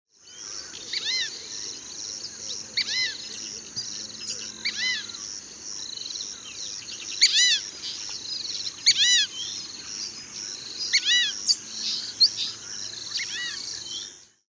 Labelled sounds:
Fulvous Whistling Duck (Dendrocygna bicolor)
- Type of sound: flight call
- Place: Nylsvley Nature Reserve, Limpopo, South Africa
- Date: 2013-02-03 05:00